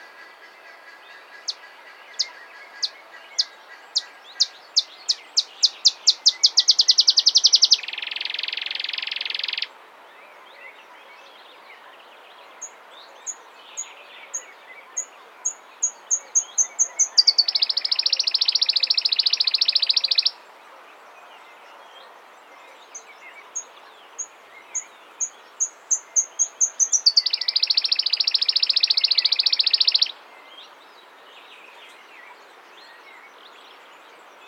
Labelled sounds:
Knysna Warbler (Bradypterus sylvaticus)
- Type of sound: song